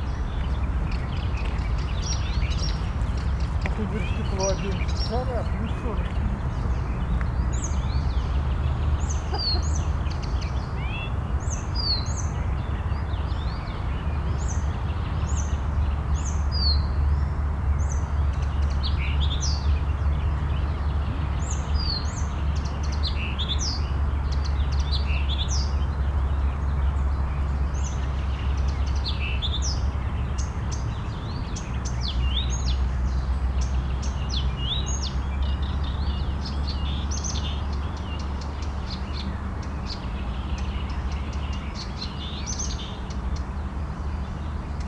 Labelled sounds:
Blyth's Reed Warbler (Acrocephalus dumetorum)
- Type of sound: song